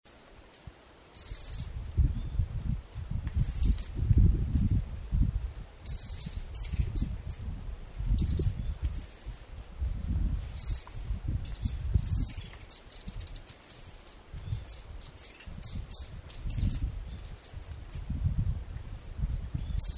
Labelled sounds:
Agile Tit-Tyrant (Uromyias agilis)
- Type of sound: call, song
- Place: Bosque Protector Cooperativa Jima, Gualaquiza, Morona Santiago, Ecuador
- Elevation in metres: 3000
- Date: 2013-04-15 10:30